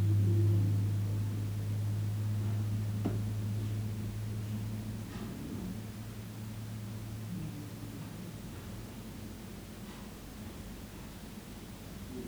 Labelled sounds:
Ctenodecticus ramburi
- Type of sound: calling song